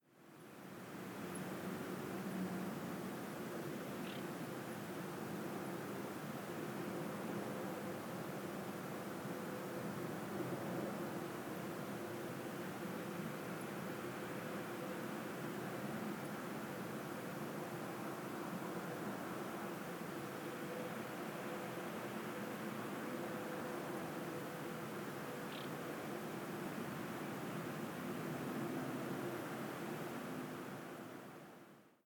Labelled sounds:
Baillon's Crake (Zapornia pusilla)
- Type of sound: nocturnal flight call
- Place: Benicàssim, Castelló, Comunidad Valenciana, Spain
- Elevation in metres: 10
- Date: 2021-04-24 02:00